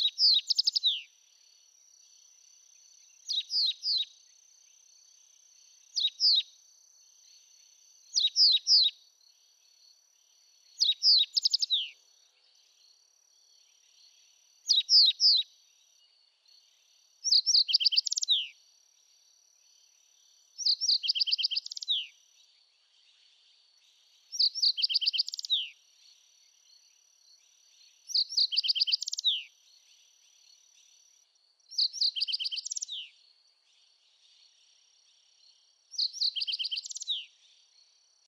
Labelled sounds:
Yellow-eyed Junco (Junco phaeonotus)
- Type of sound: song